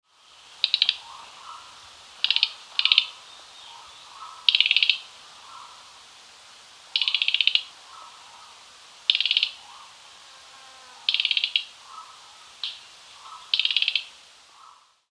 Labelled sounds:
Mugimaki Flycatcher (Ficedula mugimaki)
- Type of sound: call
- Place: Mount Lang Bian, Vietnam
- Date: 2003-02-26